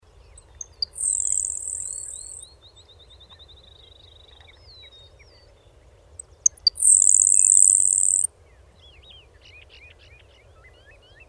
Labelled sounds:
Grasshopper Sparrow (Ammodramus savannarum)
- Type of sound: song
- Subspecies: pratensis
- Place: Beech Run Road, Preston Co., West Virginia, United States
- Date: 2010-05-07 08:00